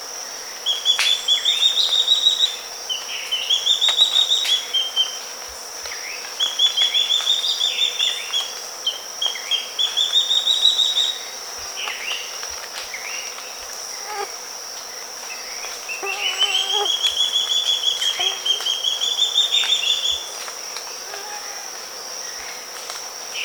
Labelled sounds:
Tiny Hawk (Accipiter superciliosus)
- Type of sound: canto